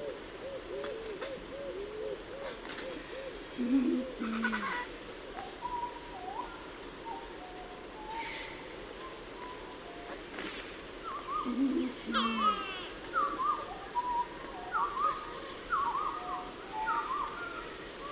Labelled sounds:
Pinon's Imperial Pigeon (Ducula pinon)
- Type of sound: song